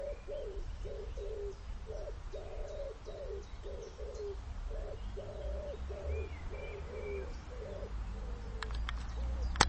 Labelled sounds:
Common Wood Pigeon (Columba palumbus)
- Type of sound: song
- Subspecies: palumbus
- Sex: male
- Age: adult
- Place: Gmina Kęty (near Kęty), Powiat oświęcimski, Małopolskie, Poland
- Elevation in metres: 280
- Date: 2021-05-14 18:35